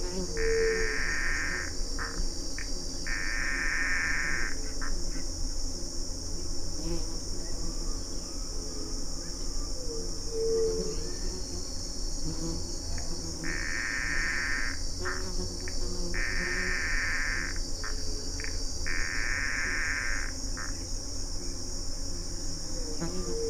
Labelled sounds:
Mato Grosso Antbird (Cercomacra melanaria)
- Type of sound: song